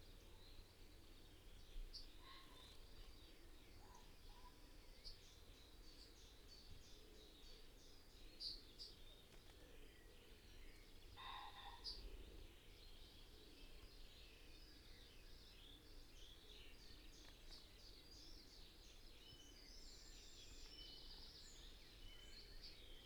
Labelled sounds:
Eurasian Blackcap (Sylvia atricapilla)
- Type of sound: song